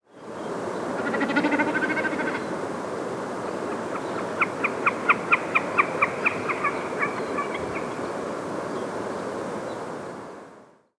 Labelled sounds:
Common Snipe (Gallinago gallinago)
- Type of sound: call
- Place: Älvdalen Municipality, Dalarna County, Sweden
- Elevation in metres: 700
- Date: 2022-05-29 23:00